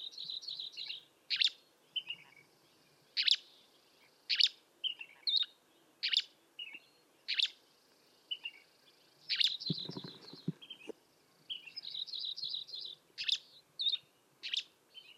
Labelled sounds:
Black-throated Grey Warbler (Setophaga nigrescens)
- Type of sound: dawn song